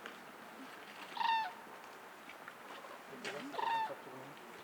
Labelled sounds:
Common Crane (Grus grus)
- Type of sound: call
- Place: Puydarrieux, France
- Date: 2023-12-10 17:00